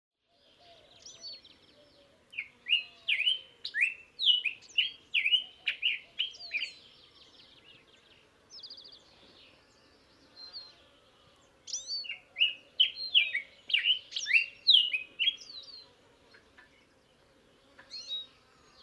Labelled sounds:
Hepatic Tanager (Piranga hepatica)
- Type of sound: song
- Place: Florida Canyon, Pima, Arizona, United States
- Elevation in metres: 1400
- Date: 2015-05-05 07:09